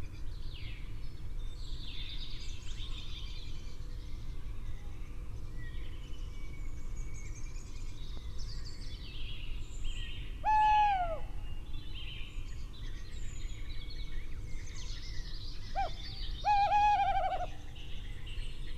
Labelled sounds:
Tawny Owl (Strix aluco)
- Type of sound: call